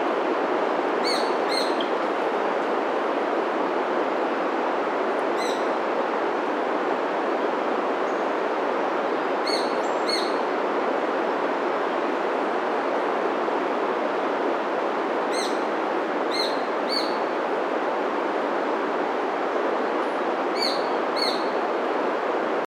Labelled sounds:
Black-billed Treehunter (Thripadectes melanorhynchus)
- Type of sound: call